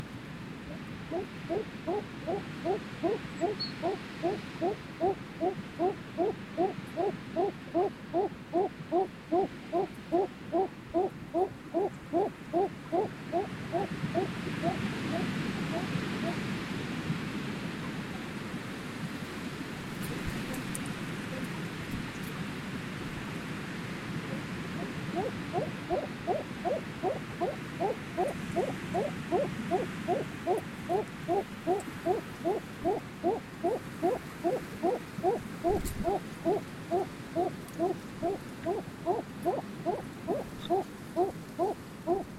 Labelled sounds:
Common Pheasant (Phasianus colchicus)
- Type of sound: call
- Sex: male
- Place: Dahme-Spreewald (near Königs Wusterhausen), Brandenburg, Germany
- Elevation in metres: 40
- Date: 2019-04-23 16:02